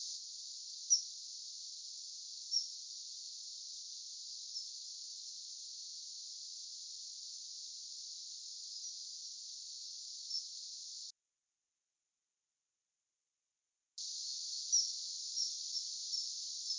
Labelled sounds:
Common Kingfisher (Alcedo atthis)
- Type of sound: call
- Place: Siebentischwald, Augsburg, Bavarian Swabia, Bavaria, Germany
- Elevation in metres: 500
- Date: 2016-04-20 07:00